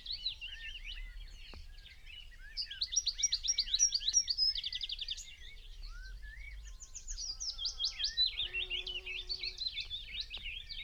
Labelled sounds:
European Goldfinch (Carduelis carduelis)
- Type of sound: song